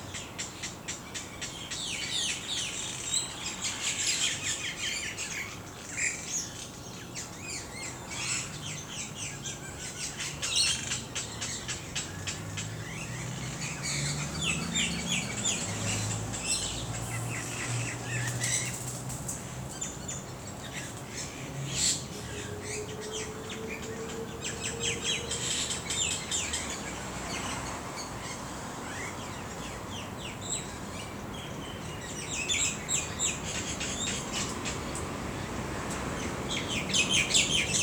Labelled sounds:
Common Myna (Acridotheres tristis)